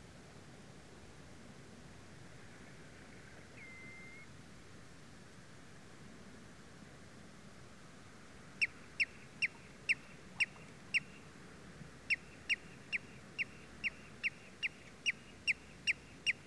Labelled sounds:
Common Redshank (Tringa totanus)
- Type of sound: alarm call